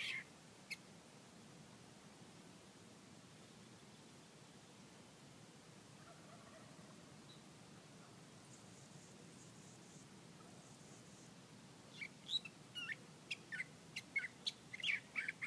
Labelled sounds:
California Thrasher (Toxostoma redivivum)
- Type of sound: song